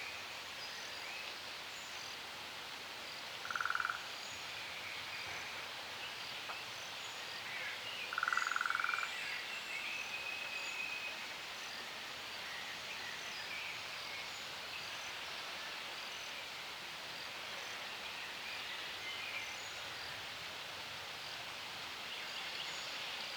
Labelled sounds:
Lesser Spotted Woodpecker (Dryobates minor)
- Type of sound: drumming